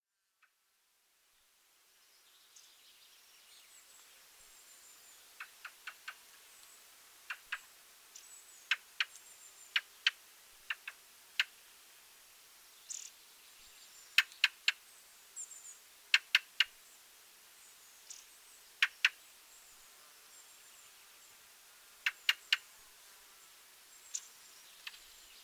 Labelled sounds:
Ring Ouzel (Turdus torquatus)
- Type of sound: alarm call
- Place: Chartreuse mountains, France
- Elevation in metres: 1750
- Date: 2010-06-30 08:55